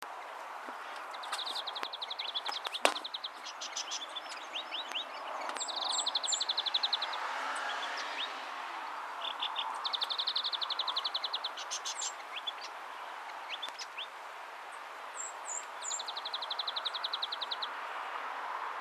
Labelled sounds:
Striated Fieldwren (Calamanthus fuliginosus)
- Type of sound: call
- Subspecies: bourneorum
- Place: Otway National Park, Australia
- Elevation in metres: 200
- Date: 2009-11-03